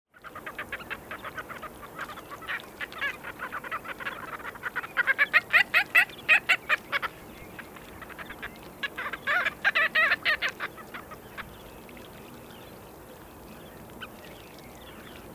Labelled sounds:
Marbled Godwit (Limosa fedoa)
- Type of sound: call
- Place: J Street Marina, Chula Vista, San Diego Co, California, United States
- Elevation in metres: 0
- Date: 2020-05-26 06:46
- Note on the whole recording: fifty on bay shore